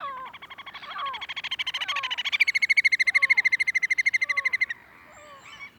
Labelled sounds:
Little Grebe (Tachybaptus ruficollis)
- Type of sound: call
- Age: adult
- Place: near Capheaton, Northumberland, England, United Kingdom
- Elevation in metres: 190
- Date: 2000-04-01 10:00
- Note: 'long' trill, single bird